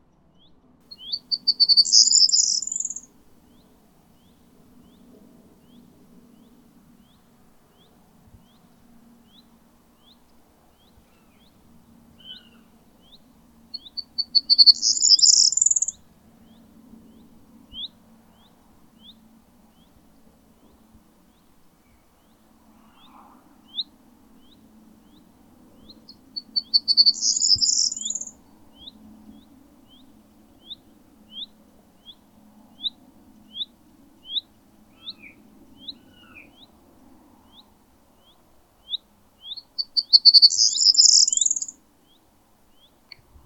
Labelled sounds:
Corn Bunting (Emberiza calandra)
- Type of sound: song